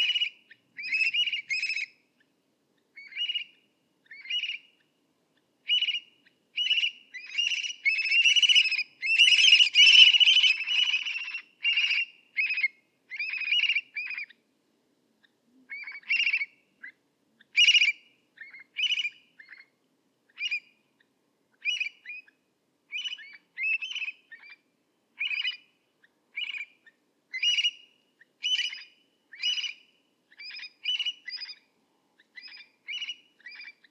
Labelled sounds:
Eurasian Stone-curlew (Burhinus oedicnemus)